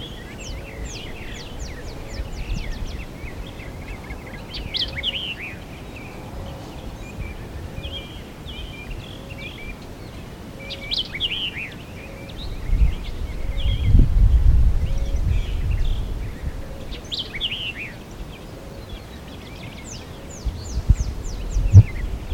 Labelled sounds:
White-eyed Vireo (Vireo griseus)
- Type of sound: song